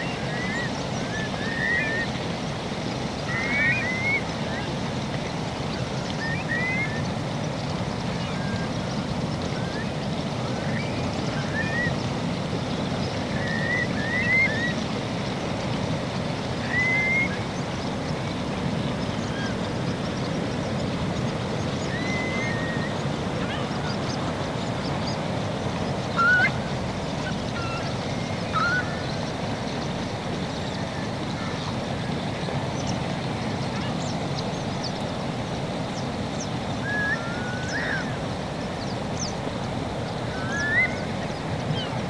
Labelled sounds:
Western Yellow Wagtail (Motacilla flava)
- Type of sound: flight call